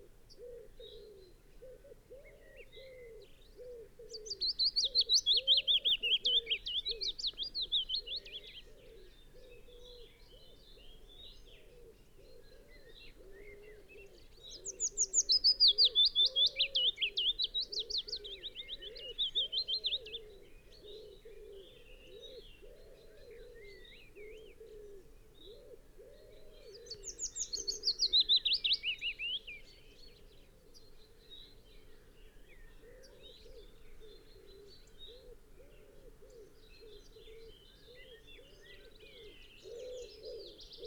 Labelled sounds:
Willow Warbler (Phylloscopus trochilus)
- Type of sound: song